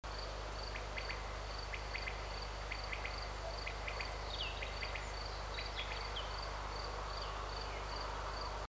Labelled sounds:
Common Quail (Coturnix coturnix)
- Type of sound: song
- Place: Inowłódz, Dolina Pilicy, Poland
- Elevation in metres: 180
- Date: 2012-06-08 21:35